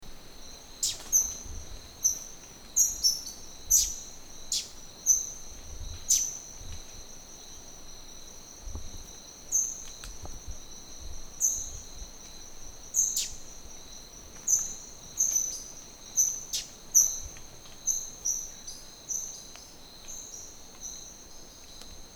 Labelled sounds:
Buff-throated Saltator (Saltator maximus)
- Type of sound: call
- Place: Porto Seguro, Bahia, Brazil
- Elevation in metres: 80
- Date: 2012-05-17 06:00
- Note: FNJV 29824 - Casa da Floresta